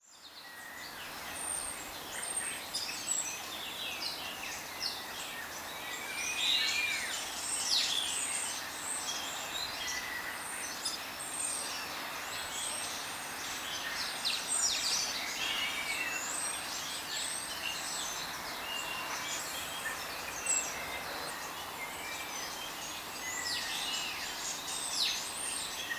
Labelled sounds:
Spotless Starling (Sturnus unicolor)
- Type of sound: call, song, flock
- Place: Rua Francisco Pereira Coutinho, São Vicente, Braga, Portugal
- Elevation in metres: 200
- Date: 2022-02-22 11:37